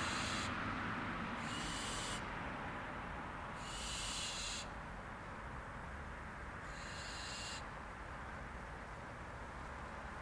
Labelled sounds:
Western Barn Owl (Tyto alba)